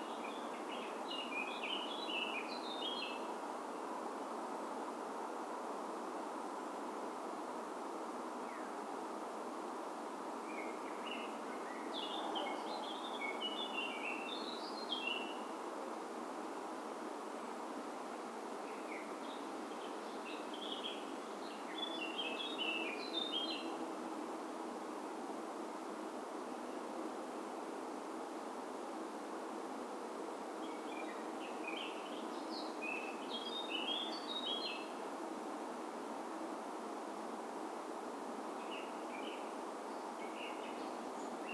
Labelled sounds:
Eurasian Blackcap (Sylvia atricapilla)
- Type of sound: song